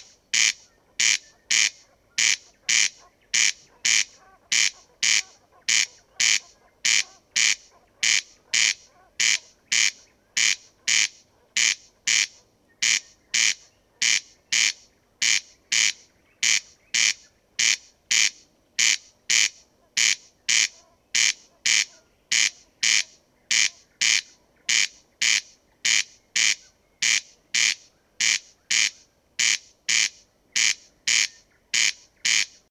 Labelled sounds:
Corn Crake (Crex crex)
- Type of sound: song